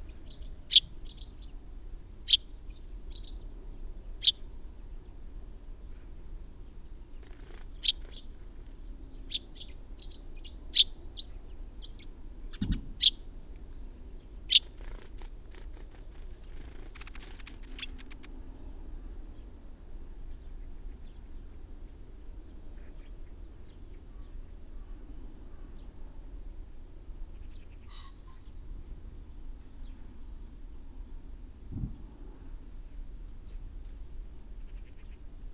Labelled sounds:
Eurasian Tree Sparrow (Passer montanus)
- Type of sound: call